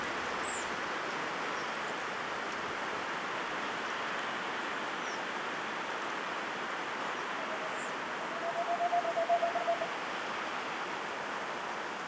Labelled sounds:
Boreal Owl (Aegolius funereus)
- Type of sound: alarm call, begging call, call, calls in nest
- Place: Grande-Rivière Château, Jura, Bourgogne-Franche-Comté, France
- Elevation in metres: 1100
- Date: 2021-04-09 23:00